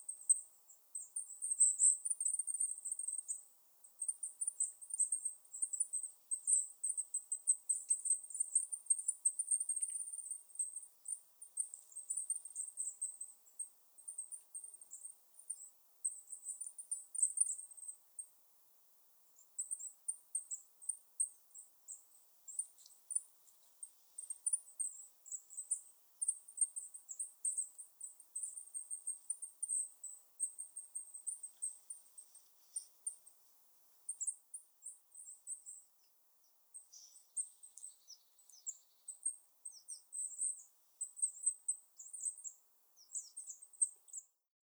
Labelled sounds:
Goldcrest (Regulus regulus)
- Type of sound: song